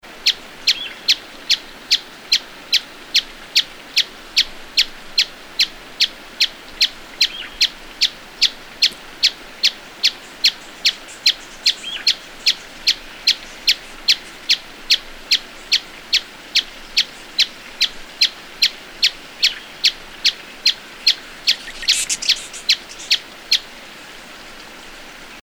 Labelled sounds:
Rock Tapaculo (Scytalopus petrophilus)
- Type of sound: song
- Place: Santana do Riacho, Minas Gerais, Brazil
- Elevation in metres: 1100
- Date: 2016-10-02 07:00